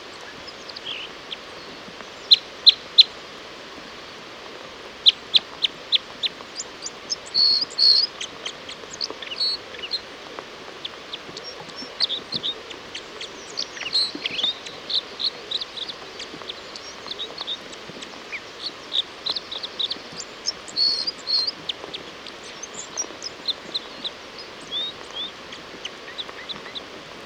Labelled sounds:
Red Crossbill (Loxia curvirostra)
- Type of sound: song